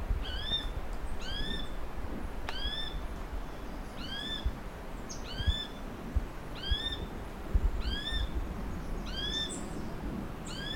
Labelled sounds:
Rufous Spinetail (Synallaxis unirufa)
- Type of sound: song